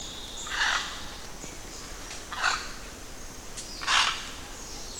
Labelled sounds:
Scarlet Macaw (Ara macao)
- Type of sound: call
- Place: Carara NP, Puntarenas, Costa Rica
- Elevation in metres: 0
- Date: 1991-12-23
- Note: ID certainty 100%. (Archiv. tape 21 side A track 2 seq. A)